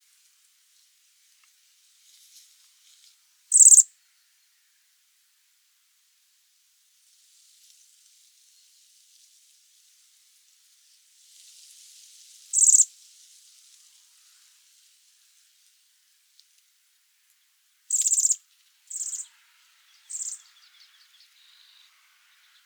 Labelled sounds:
Bohemian Waxwing (Bombycilla garrulus)
- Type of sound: call
- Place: Enontekiö, Tunturi-Lappi, Lapland, Finland
- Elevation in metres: 300
- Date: 2014-07-18 10:00